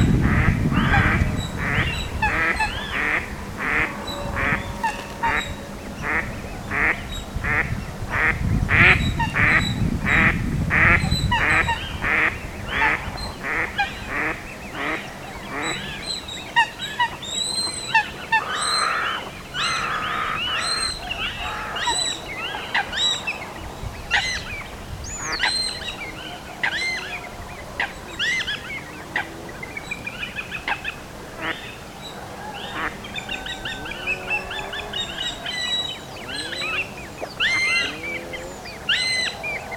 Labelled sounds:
Mallard (Anas platyrhynchos)
- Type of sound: alarm call